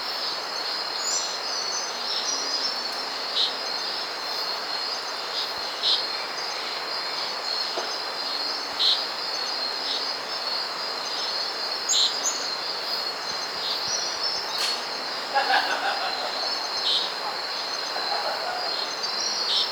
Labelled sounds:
Snowy-browed Flycatcher (Ficedula hyperythra)
- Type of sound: call
- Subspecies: audacis
- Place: Mt Waiwuli near Letwurung, East Babar, Maluku Barat Daya, Maluku, Indonesia
- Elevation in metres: 240
- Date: 2010-10-07 08:30